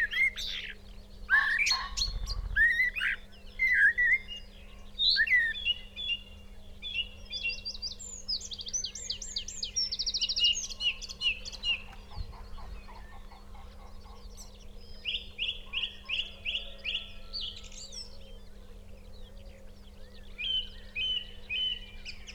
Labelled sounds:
Song Thrush (Turdus philomelos)
- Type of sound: song